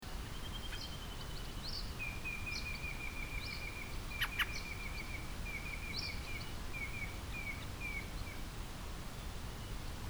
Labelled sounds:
Cajamarca Antpitta (Grallaria cajamarcae)
- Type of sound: song
- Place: Bosque Paja Blanca, Chotas, Cajamarca, Peru
- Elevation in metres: 3000
- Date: 2008-08-09 6:00
- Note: the third song type heard at this site